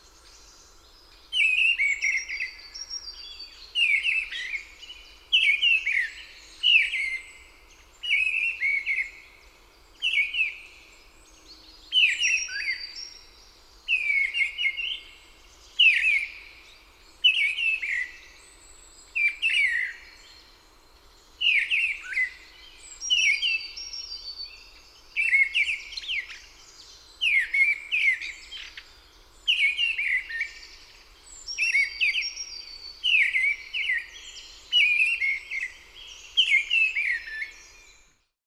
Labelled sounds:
Mistle Thrush (Turdus viscivorus)
- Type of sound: song